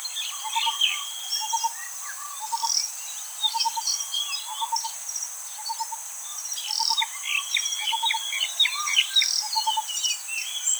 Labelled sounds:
Lineated Barbet (Psilopogon lineatus)
- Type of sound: call
- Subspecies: hodgsoni
- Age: adult
- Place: Lam Toiting (near Bangkok), Nong Chok, Bangkok, Thailand
- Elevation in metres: 0
- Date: 2024-01-01 16:55